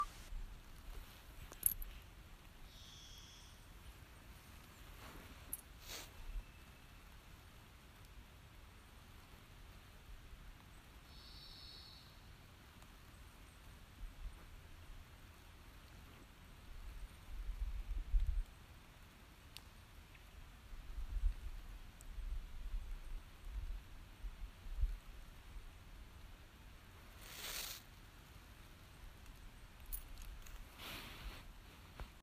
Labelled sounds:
Varied Thrush (Ixoreus naevius)
- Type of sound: call, song
- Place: Orick, Humboldt County, California, United States
- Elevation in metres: 180
- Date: 2016-12-12 08:53